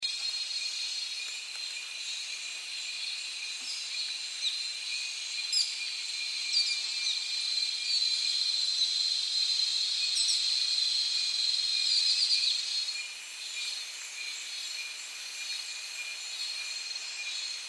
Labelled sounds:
Red-billed Pied Tanager (Lamprospiza melanoleuca)
- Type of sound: call, flight call, song
- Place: Ducke Reserve, Manaus, Amazonas, Brazil
- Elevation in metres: 70
- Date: 2015-09-06 09:30